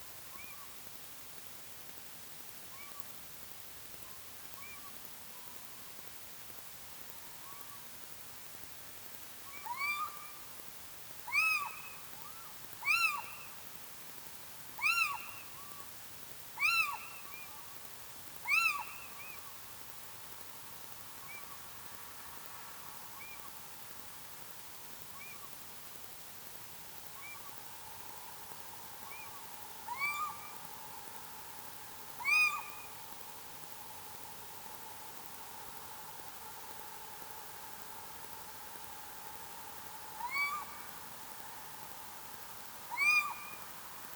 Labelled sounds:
Little Owl (Athene noctua)